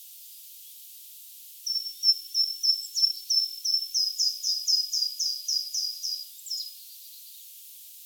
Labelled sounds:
Short-toed Treecreeper (Certhia brachydactyla)
- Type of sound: call
- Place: Michelbouch, Redange, Diekirch, Luxembourg
- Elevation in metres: 360
- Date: 2013-09-05 07:30